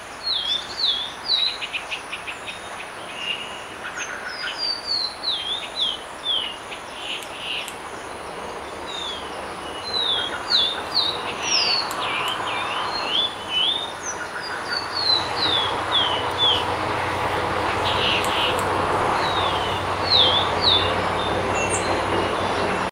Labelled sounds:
Western Bluebill (Spermophaga haematina)
- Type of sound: song